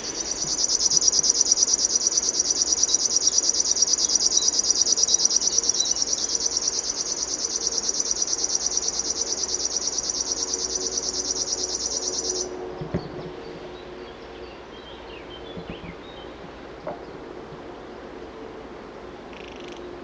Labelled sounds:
River Warbler (Locustella fluviatilis)
- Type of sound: song